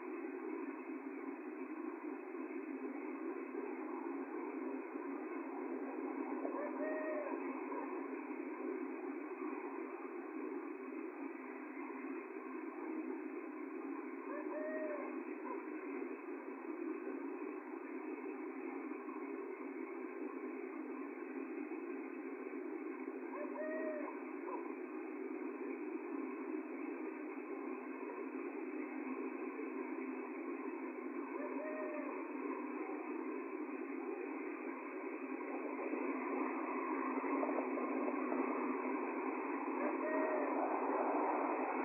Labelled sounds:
Eurasian Collared Dove (Streptopelia decaocto)
- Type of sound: song